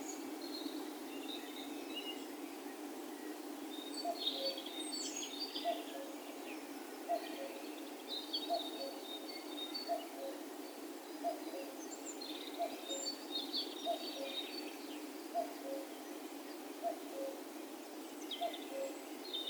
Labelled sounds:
European Robin (Erithacus rubecula)
- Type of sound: song